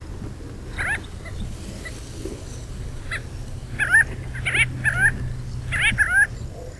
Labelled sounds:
Gull-billed Tern (Gelochelidon nilotica)
- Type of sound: flight call
- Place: Diaccia Botrona marsh, Castiglione della Pescaia, Italy
- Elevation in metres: 0
- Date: 2008-06-01 11:30